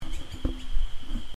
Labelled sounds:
Slaty-capped Flycatcher (Leptopogon superciliaris)
- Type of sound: song
- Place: Heliconia, Antioquia, Colombia
- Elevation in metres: 1900
- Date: 2017-07-02 08:30
- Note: Same male as XC469677 but some minutes later